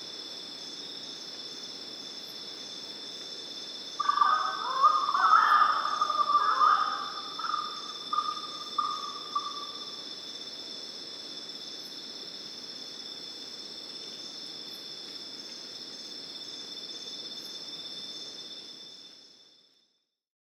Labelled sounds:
Orange-footed Scrubfowl (Megapodius reinwardt)
- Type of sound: song